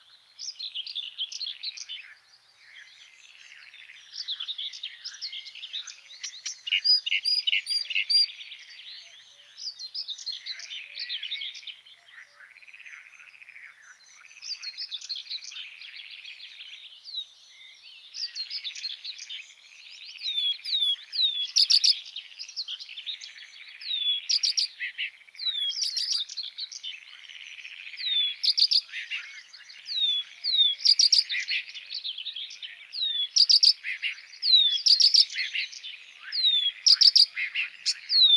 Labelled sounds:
Blyth's Reed Warbler (Acrocephalus dumetorum)